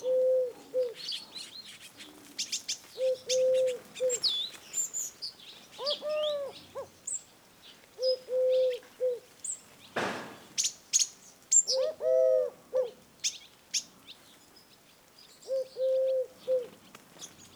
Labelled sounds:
Eurasian Collared Dove (Streptopelia decaocto)